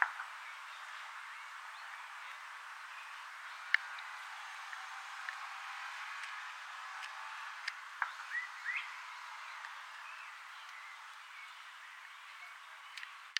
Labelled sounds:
Crested Bobwhite (Colinus cristatus)
- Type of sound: song